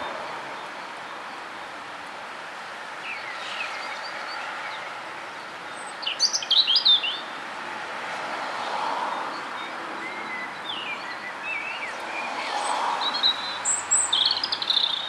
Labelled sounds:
European Robin (Erithacus rubecula)
- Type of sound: song